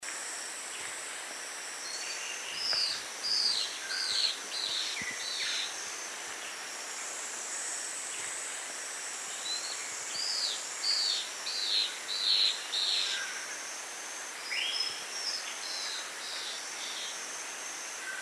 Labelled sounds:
Scaled Antbird (Drymophila squamata)
- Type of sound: song
- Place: Serra do Quengo, Usina Frei Caneca, Jaqueira, Pernambuco, Brazil
- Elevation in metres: 750
- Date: 2003-10-03 16:20
- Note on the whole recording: DCB 459-3